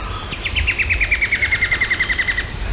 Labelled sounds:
White-flanked Antwren (Myrmotherula axillaris)
- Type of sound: song
- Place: Cocha Cashu Biological Station, Manu National Park, Peru
- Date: 2001-09-07
- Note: single loudsong. Habitat: Evergreen lowland forest, Flood plain forest. Ref: CC6A728